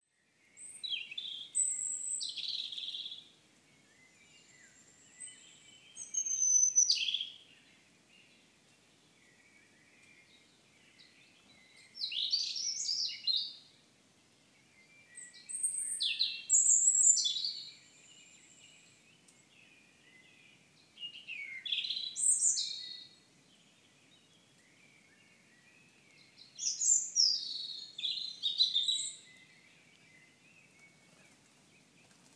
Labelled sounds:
European Robin (Erithacus rubecula)
- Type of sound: song
- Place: Sainte-Colombe-sur-Guette, Aude, Occitanie, France
- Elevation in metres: 1500
- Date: 2021-05-08 20:05